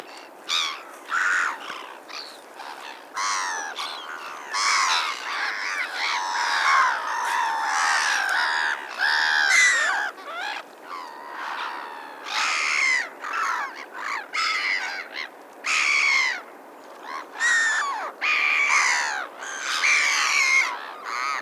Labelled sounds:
Black-headed Gull (Chroicocephalus ridibundus)
- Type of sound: call, flight call
- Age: adult, juvenile
- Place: Yverdon-les-Bains, Vaud, Switzerland
- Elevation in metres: 440
- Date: 2021-01-18 08:30
- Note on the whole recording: various calls of birds of various age